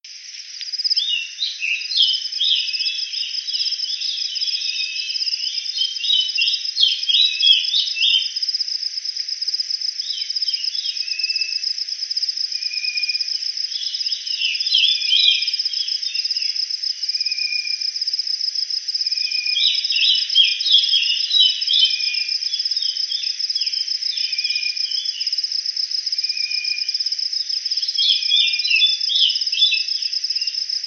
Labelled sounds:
Dark-eyed White-eye (Zosterops tetiparius)
- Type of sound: song
- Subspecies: tetiparius
- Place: Tetepare, New Georgia Group, Western Province, Solomon Islands
- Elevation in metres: 20
- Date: 2019-08-01 06:00
- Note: Dawn song, common by voice early in the morning around the eco camp. A lovely species!